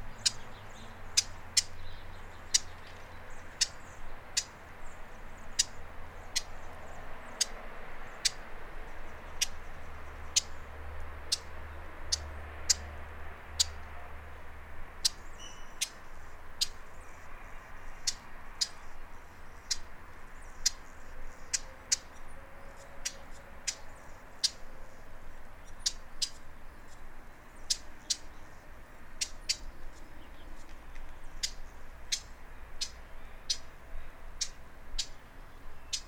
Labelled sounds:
Marsh Wren (Cistothorus palustris)
- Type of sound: call